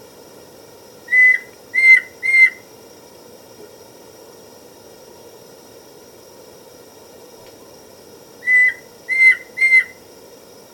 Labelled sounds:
White-bellied Antpitta (Grallaria hypoleuca)